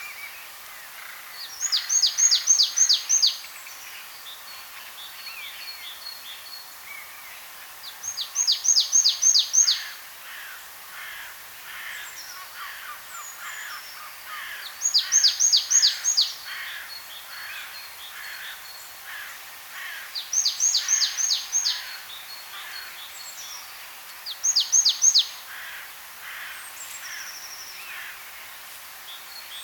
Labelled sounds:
Marsh Tit (Poecile palustris)
- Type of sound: song
- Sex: male
- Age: adult
- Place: Zagreb, City of Zagreb, Croatia
- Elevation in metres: 110
- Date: 2024-02-18 09:00